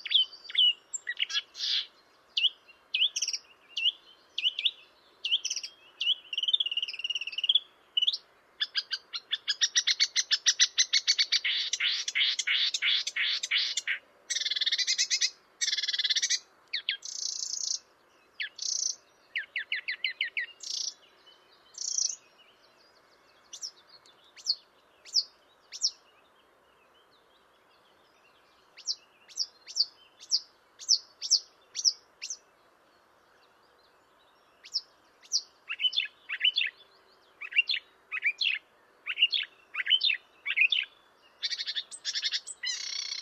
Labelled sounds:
Marsh Warbler (Acrocephalus palustris)
- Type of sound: song